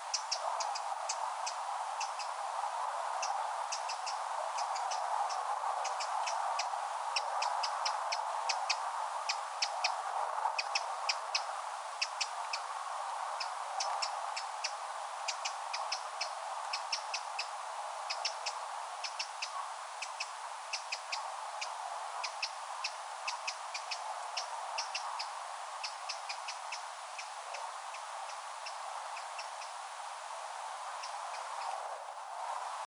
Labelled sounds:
Eurasian Wren (Troglodytes troglodytes)